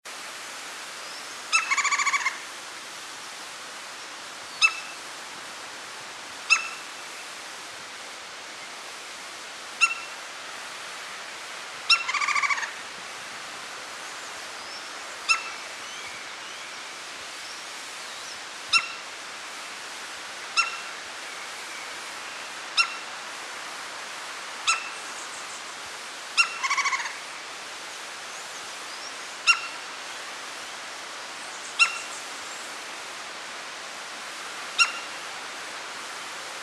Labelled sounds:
Lineated Woodpecker (Dryocopus lineatus)
- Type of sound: call
- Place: Serra da Cantareira, Mairiporã, São Paulo, Brazil
- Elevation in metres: 950
- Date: 1999-10-10 17:00